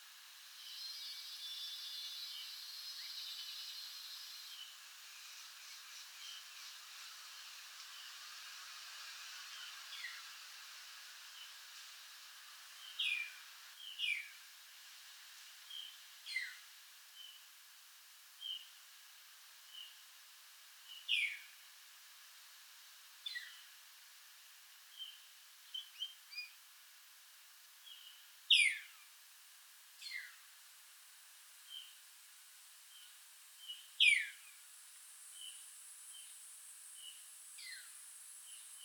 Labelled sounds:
Buff-throated Woodcreeper (Xiphorhynchus guttatus)